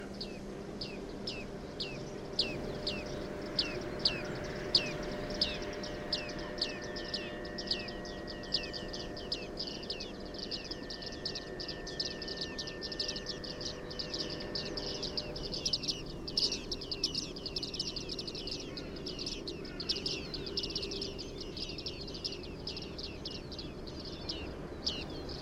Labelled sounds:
Bearded Reedling (Panurus biarmicus)
- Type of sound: call
- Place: Munkahusviken, Karlshamn Municipality, Blekinge län, Sweden
- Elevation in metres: 0
- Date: 2021-10-06 08:30